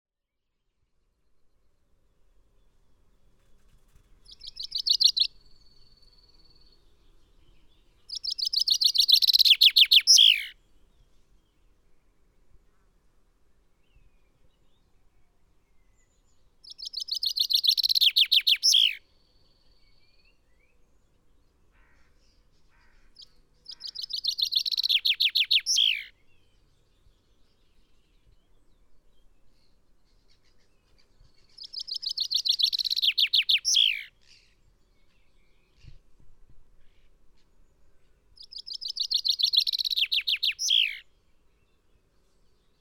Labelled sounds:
Common Chaffinch (Fringilla coelebs)
- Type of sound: song
- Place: Lumio, Haute-Corse, Corse, France
- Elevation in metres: 200
- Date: 2015-05-31 09:00